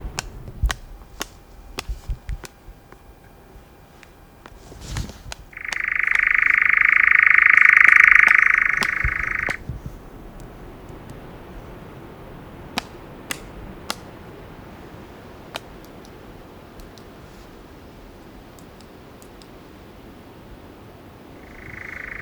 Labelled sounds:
European Nightjar (Caprimulgus europaeus)
- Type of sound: song
- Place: Kőszeg, Kőszegi, Vas County, Hungary
- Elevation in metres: 650
- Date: 2015-06-01 00:00